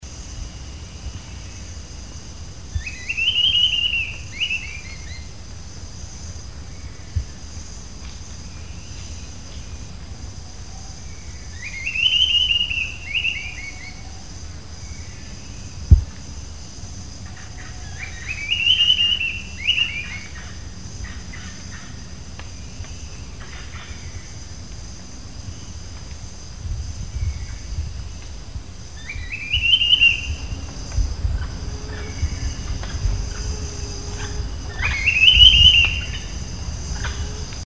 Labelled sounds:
Bright-rumped Attila (Attila spadiceus)
- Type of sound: song
- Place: La Tirimbina Biological Station, La Virgen de Sarapiqui, Heredia, Costa Rica
- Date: 2007-02-26 8:25